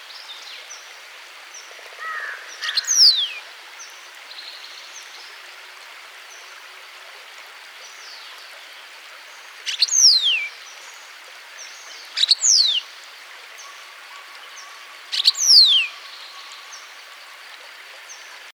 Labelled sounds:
White-browed Wagtail (Motacilla maderaspatensis)
- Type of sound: call